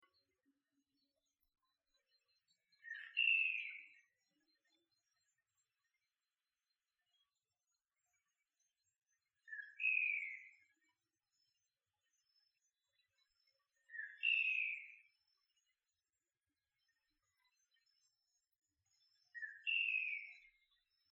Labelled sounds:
Riparian Antbird (Cercomacroides fuscicauda)
- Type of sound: song
- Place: Humedal La Esperanza, Zabaleta (Caquetá), Colombia
- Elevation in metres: 240
- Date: 2019-07-26 16:30